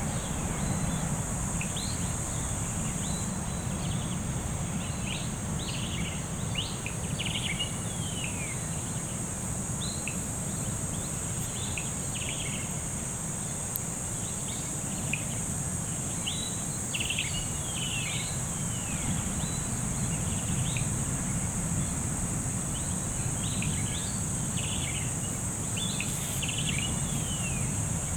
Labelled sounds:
Sombre Greenbul (Andropadus importunus)
- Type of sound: call